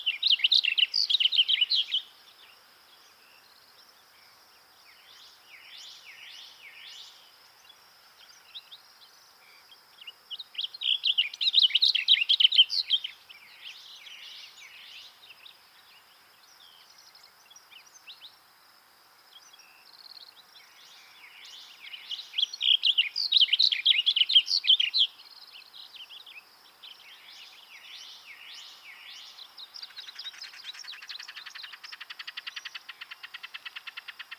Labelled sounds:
Blue Grosbeak (Passerina caerulea)
- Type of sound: song